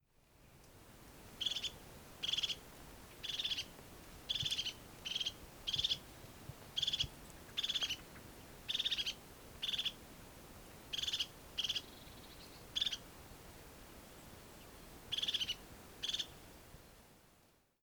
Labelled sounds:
European Crested Tit (Lophophanes cristatus)
- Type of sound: alarm call
- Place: Naturpark Stromberg-Heuchelberg, Baden-Württemberg, Germany
- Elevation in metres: 280
- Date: 2018-10-20 16:51
- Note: Alarm probably triggered by my presence